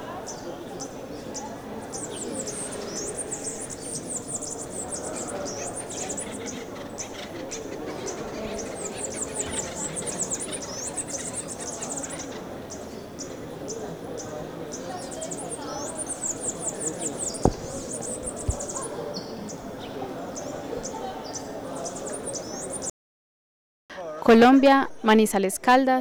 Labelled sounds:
Bananaquit (Coereba flaveola)